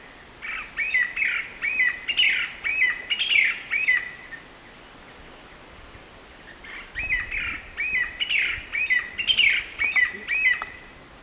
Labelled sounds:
Black Nunbird (Monasa atra)
- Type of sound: song
- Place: Rio Grande forest reserve, Bolívar, Venezuela
- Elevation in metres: 160
- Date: 2015-02-06 05:30